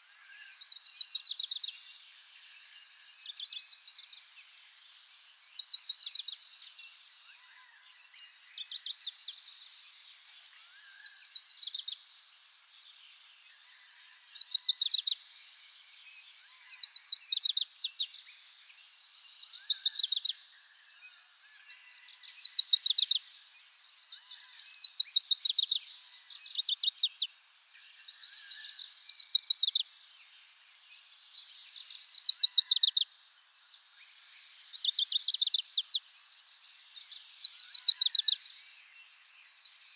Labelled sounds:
Lucy's Warbler (Leiothlypis luciae)